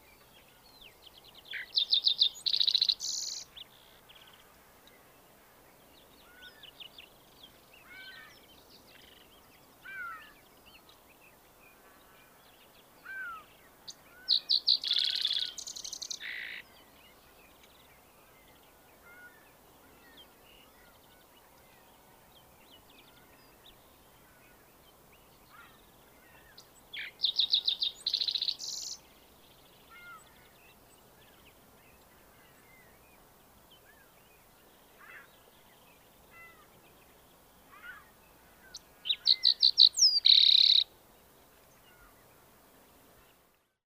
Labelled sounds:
Green-tailed Towhee (Pipilo chlorurus)
- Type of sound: song